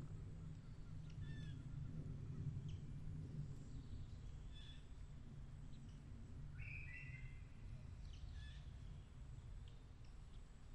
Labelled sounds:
Brown Tinamou (Crypturellus obsoletus)
- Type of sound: song